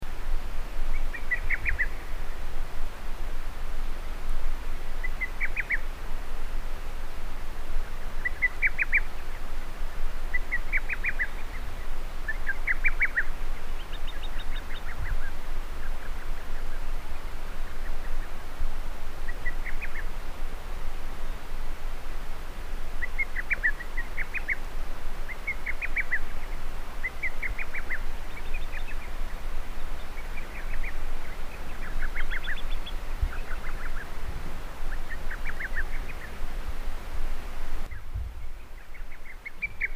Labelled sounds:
Lesser Cuckoo (Cuculus poliocephalus)
- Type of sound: song
- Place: Tang Jia He Nature Reserve, Sichuan c3200m, China
- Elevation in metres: 3200
- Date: 2012-06-18 05:00